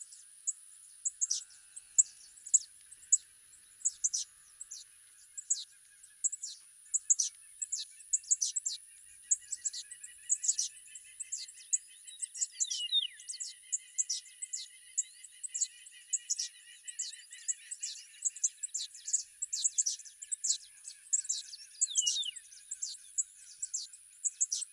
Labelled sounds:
Grassland Yellow Finch (Sicalis luteola)
- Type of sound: begging call